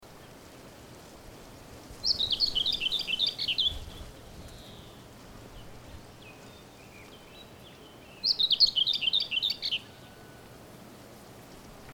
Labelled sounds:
Common Whitethroat (Sylvia communis)
- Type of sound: song
- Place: Billuddens NR, Uppland, Sweden
- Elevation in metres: 5
- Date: 2010-06-30 9:00